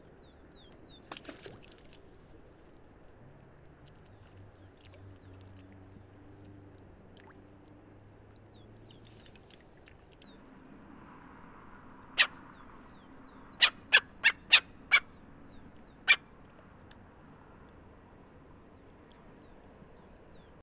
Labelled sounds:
Dolphin Gull (Leucophaeus scoresbii)
- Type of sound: call